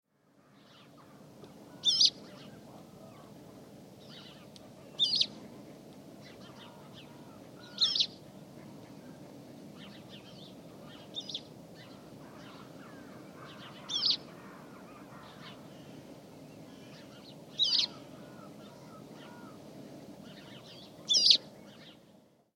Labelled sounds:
Rock Sparrow (Petronia petronia)
- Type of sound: call
- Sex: female, male
- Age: adult
- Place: Observatorio de Revellinos, Villafáfila, Zamora, Spain
- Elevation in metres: 700
- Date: 2023-02-17 08:00